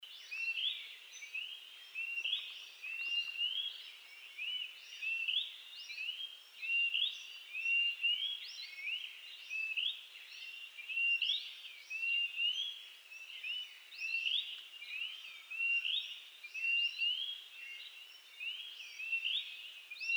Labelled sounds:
Greater Pewee (Contopus pertinax)
- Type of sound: dawn song
- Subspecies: pertinax
- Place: Arcadia Campground, Pinalenos, Graham County, Arizona, United States
- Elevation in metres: 2000
- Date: 2015-06-03 04:38
- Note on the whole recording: 1st recording of this individual on this date; singing from top of tall conifer, 20+m up, on open, partly burned, steep hillside; added excited trills after 1:27